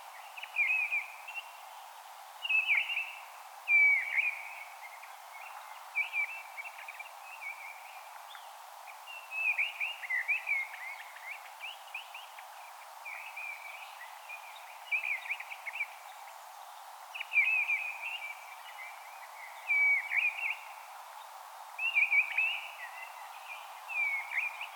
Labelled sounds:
Mistle Thrush (Turdus viscivorus)
- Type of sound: song